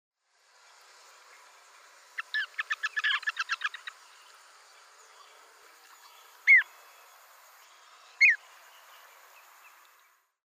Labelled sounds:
Stilt Sandpiper (Calidris himantopus)
- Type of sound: call, flight call
- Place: Biolab Road, Canaveral National Seashore, Brevard County, Florida, United States
- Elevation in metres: 0
- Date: 2013-07-25 10:44
- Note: first half of recording in flight